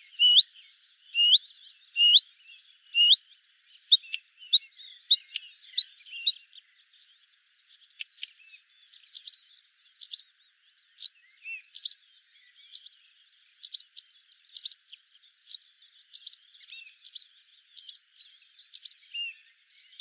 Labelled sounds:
Bluethroat (Luscinia svecica)
- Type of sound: alarm call